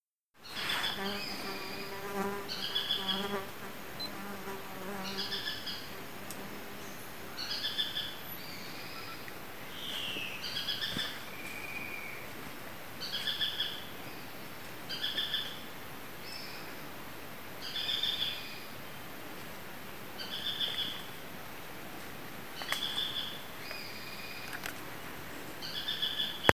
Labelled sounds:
Tacarcuna Tapaculo (Scytalopus panamensis)
- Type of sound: alarm call
- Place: Darién Province, Panama
- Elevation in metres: 1400
- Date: 2016-09-28 11:00